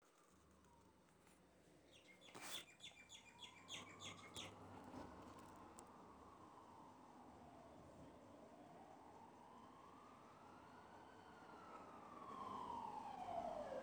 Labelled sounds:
Common Myna (Acridotheres tristis)
- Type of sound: song
- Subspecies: tristis
- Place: Collins St at Botany Rd (near Beaconsfield), Council of the City of Sydney, New South Wales, Australia
- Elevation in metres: 10
- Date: 2020-01-08 10:40